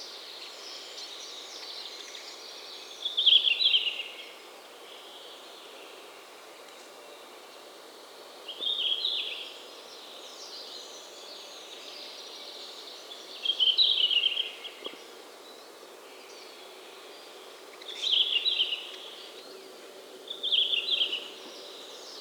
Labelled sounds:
Red-flanked Bluetail (Tarsiger cyanurus)
- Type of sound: song